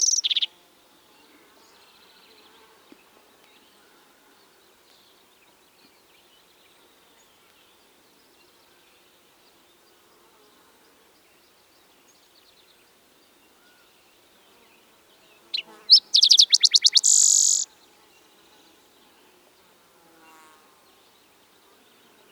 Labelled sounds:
Green-tailed Towhee (Pipilo chlorurus)
- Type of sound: song